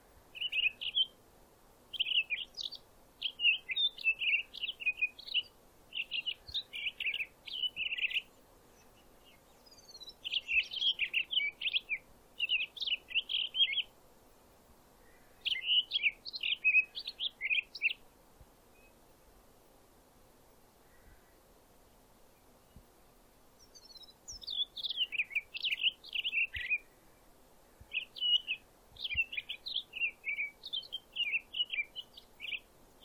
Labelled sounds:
Townsend's Solitaire (Myadestes townsendi)
- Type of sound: song